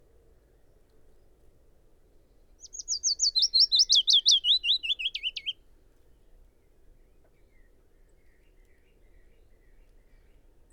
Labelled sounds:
Willow Warbler (Phylloscopus trochilus)
- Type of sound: song
- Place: Ryedale District (near Helperthorpe), North Yorkshire, England, United Kingdom
- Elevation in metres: 90
- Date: 2016-05-14 06:44